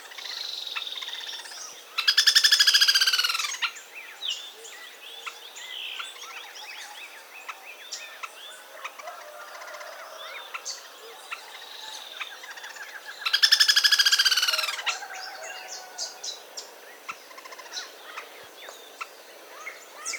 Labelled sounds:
Sepia-capped Flycatcher (Leptopogon amaurocephalus)
- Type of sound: song
- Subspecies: diversus
- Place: Mana Dulce, Cundinamarca, Colombia
- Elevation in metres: 380
- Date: 2020-05-20 05:50
- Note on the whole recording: dawn song, same ind. as XC560170, after playback of its own song